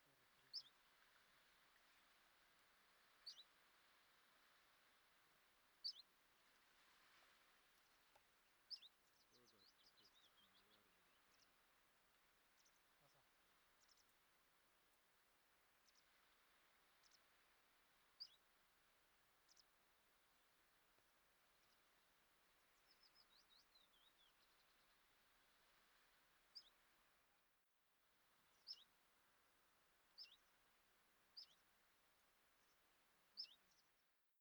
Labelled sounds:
Common Chiffchaff (Phylloscopus collybita)
- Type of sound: call